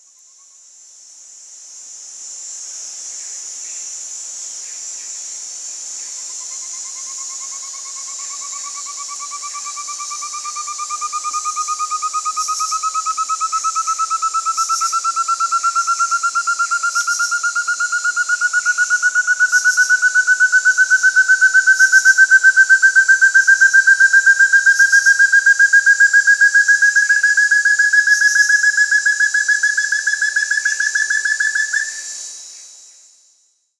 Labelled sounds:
Cryptic Antthrush (Chamaeza meruloides)
- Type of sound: song
- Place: Boa Nova, State of Bahia, Brazil
- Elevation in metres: 950
- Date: 2022-10-28 13:13